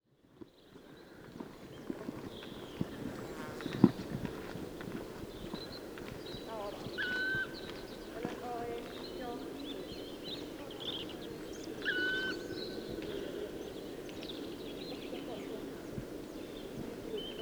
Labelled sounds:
Black Woodpecker (Dryocopus martius)
- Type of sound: call, drumming, flight call
- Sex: male
- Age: adult
- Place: Tyresta National Park, Sweden
- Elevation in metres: 70
- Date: 2023-04-22 10:30
- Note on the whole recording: Male calling on breeding territory